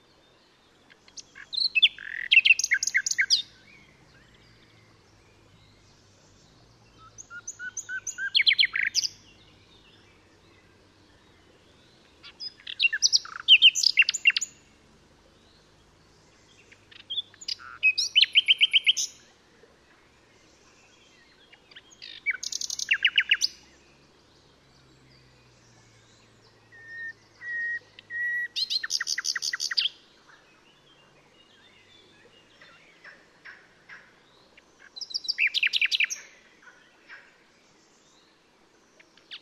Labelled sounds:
Common Nightingale (Luscinia megarhynchos)
- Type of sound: song